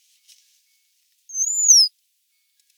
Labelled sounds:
Brown-headed Cowbird (Molothrus ater)
- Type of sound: alarm call, call
- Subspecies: obscurus
- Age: adult
- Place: Ahome, Sinaloa, Mexico
- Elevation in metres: 20
- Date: 2020-06-01 08:00
- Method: field recording, in the hand